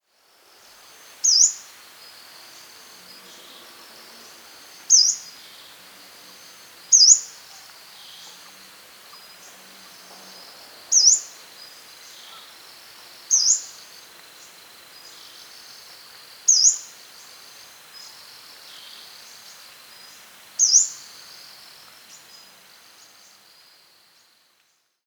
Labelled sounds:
Yellow-browed Warbler (Phylloscopus inornatus)
- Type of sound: call
- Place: Chiang Rai HRDI, Huai Chomphu, Mueang Chiang Rai District, Chiang Rai, Thailand
- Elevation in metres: 1400
- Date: 2023-12-23 16:51